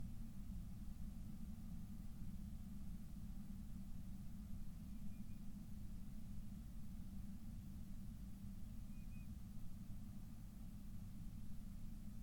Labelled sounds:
Common Redshank (Tringa totanus)
- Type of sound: nocturnal flight call
- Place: Great Britain (near Stirling), Stirling, Scotland, United Kingdom
- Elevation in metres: 10
- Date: 2020-06-12 00:25
- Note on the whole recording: No filters applied. Tascam DR05X. Over suburban garden